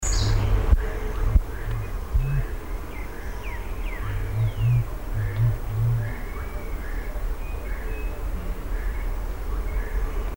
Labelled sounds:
Blue-billed Curassow (Crax alberti)
- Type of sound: song
- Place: Reserva Los Besotes_Vereda Los Besotes (Cerro Los Besotes), municipio Valledupar, Cesar, Colombia
- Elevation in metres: 370
- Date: 2001-05-27 07:00